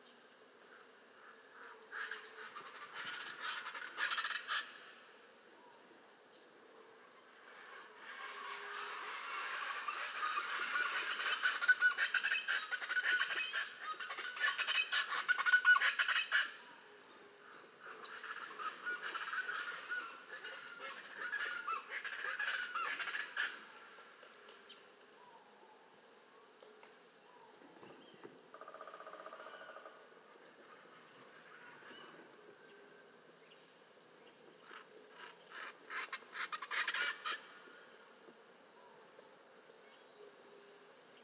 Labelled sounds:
Rufous-bellied Chachalaca (Ortalis wagleri)